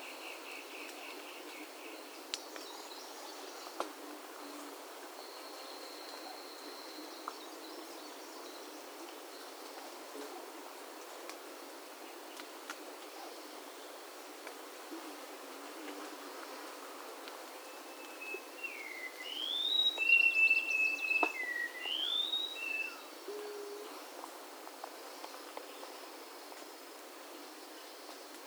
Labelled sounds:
Forest Rock Thrush (Monticola sharpei)
- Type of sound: song